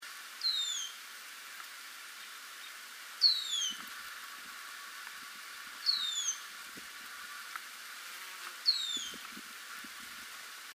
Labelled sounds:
Red-winged Blackbird (Agelaius phoeniceus)
- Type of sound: call
- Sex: male
- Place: Waterton Lakes NP, Alberta, Canada
- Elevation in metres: 1300
- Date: 2015-05-21 11:00